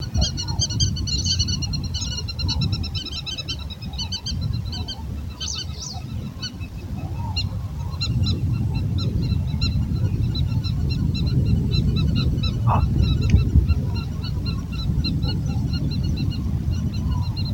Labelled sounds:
River Lapwing (Vanellus duvaucelii)
- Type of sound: alarm call, call
- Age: adult
- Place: Chauma Farah, Mathura, Uttar Pradesh, India
- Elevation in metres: 170
- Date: 2021-10-22 08:00